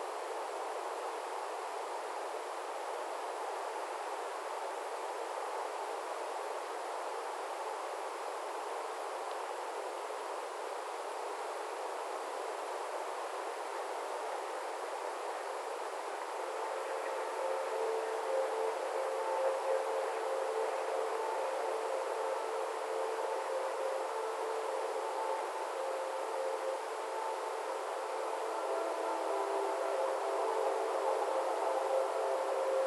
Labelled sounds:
Eurasian Jay (Garrulus glandarius)
- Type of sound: call